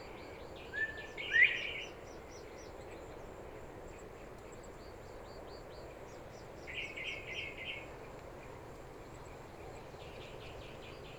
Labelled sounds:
Yucatan Bobwhite (Colinus nigrogularis)
- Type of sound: song